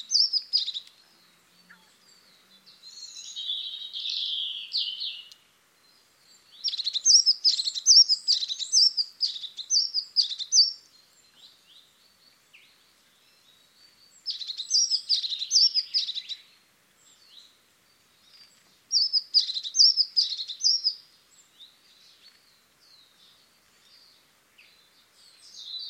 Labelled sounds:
European Crested Tit (Lophophanes cristatus)
- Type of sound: song